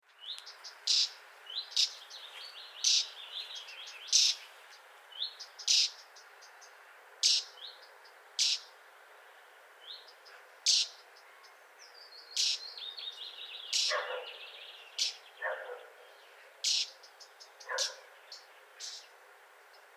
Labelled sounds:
Common Redstart (Phoenicurus phoenicurus)
- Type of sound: call
- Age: juvenile
- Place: Mława, mławski, mazowieckie, Poland
- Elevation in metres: 130
- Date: 2015-06-06 19:00